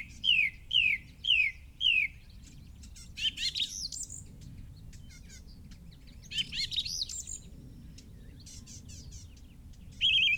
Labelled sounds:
Song Thrush (Turdus philomelos)
- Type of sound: song